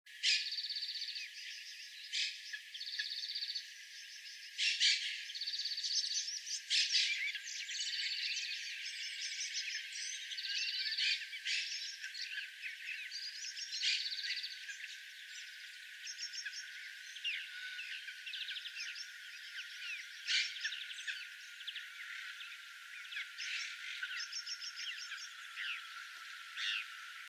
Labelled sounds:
Common Blackbird (Turdus merula)
- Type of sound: call
- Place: parque del alamillo, sevilla, andalucía, Spain
- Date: 2015-03-14